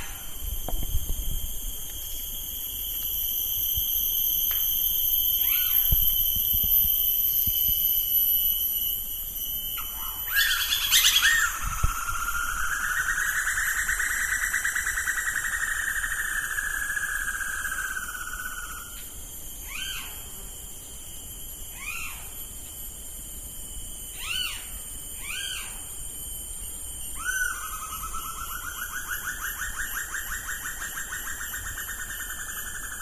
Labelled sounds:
Banded Broadbill (Eurylaimus javanicus)